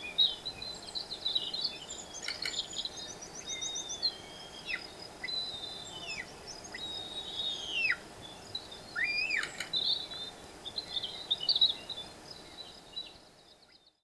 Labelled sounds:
Bearded Vulture (Gypaetus barbatus)